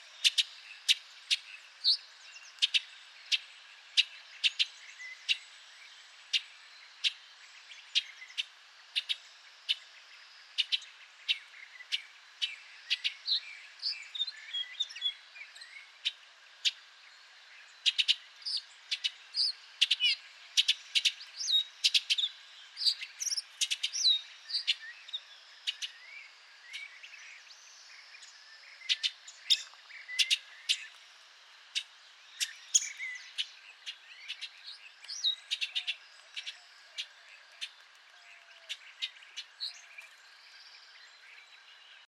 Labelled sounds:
Orchard Oriole (Icterus spurius)